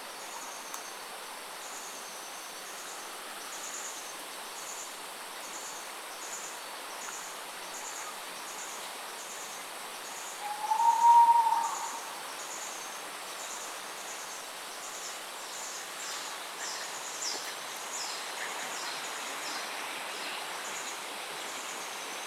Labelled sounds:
Coral-billed Ground Cuckoo (Carpococcyx renauldi)
- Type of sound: song